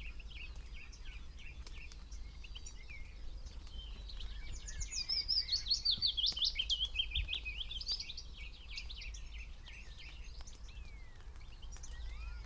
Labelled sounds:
Willow Warbler (Phylloscopus trochilus)
- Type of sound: song